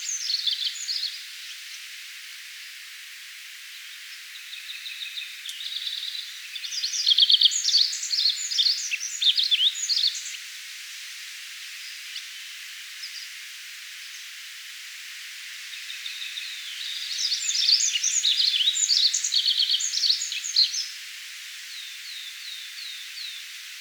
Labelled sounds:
Olive-backed Pipit (Anthus hodgsoni)
- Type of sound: song